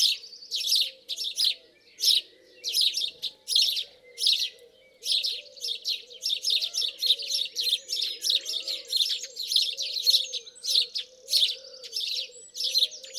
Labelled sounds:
House Sparrow (Passer domesticus)
- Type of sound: call